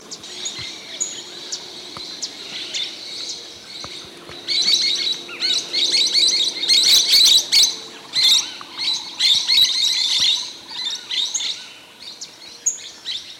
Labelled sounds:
Mexican Parrotlet (Forpus cyanopygius)
- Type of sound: call
- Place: Singayta, San Blas, Nayarit 50 -, Mexico
- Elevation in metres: 100
- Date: 2002-03-31 07:00